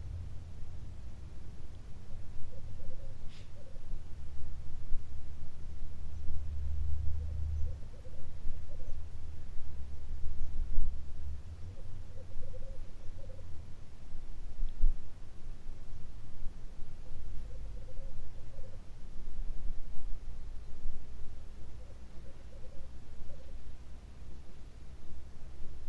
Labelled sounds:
Black Grouse (Lyrurus tetrix)